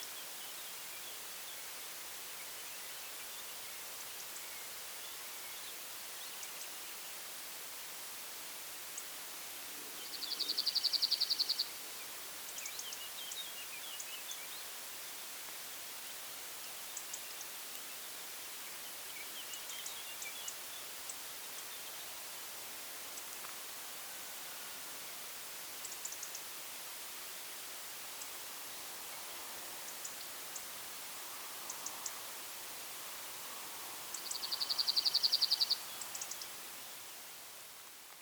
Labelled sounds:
Cirl Bunting (Emberiza cirlus)
- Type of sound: song